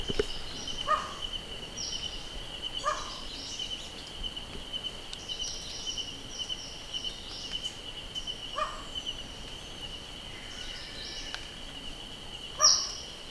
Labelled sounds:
Streaked Bowerbird (Amblyornis subalaris)
- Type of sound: imitation
- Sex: male
- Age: adult
- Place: Mt. Iri, Owen Stanley Range, Milne Bay Province, Papua New Guinea
- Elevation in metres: 1200
- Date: 2019-09-16 08:30
- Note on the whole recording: Bird seen near active bower. Entered it cautiously